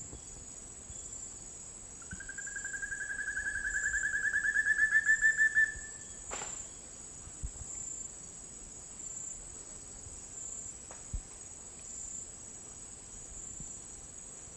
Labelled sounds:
Black-headed Antthrush (Formicarius nigricapillus)
- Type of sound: song